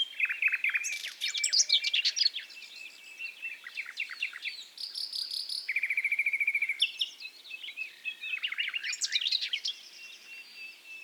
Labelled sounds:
Common Nightingale (Luscinia megarhynchos)
- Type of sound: song